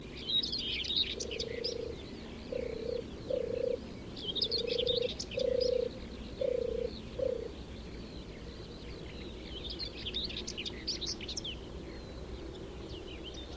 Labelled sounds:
European Turtle Dove (Streptopelia turtur)
- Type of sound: song
- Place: Horni Lipka, Kralicky Sneznik Mts., Eastern Bohemia, Czech Republic
- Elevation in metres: 650
- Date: 2008-07-03 5:37